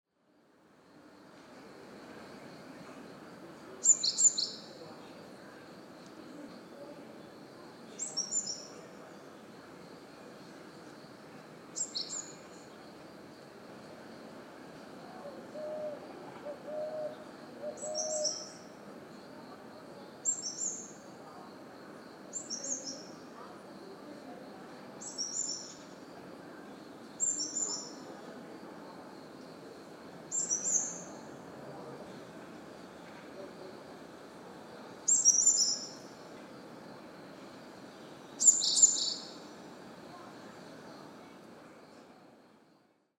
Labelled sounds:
Japanese Tit (Parus minor)
- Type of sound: call
- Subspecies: minor
- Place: Tianlin Community, Shanghai, China
- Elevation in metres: 10
- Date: 2022-10-05 09:28